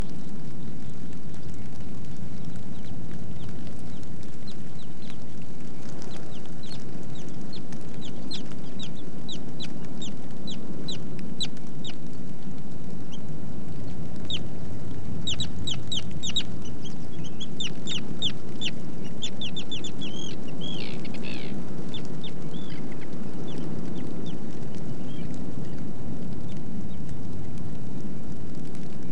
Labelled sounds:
Arctic Tern (Sterna paradisaea)
- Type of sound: flight call
- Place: Carne, Wexford, County Wexford, Ireland
- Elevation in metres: 0
- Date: 2022-05-01 07:30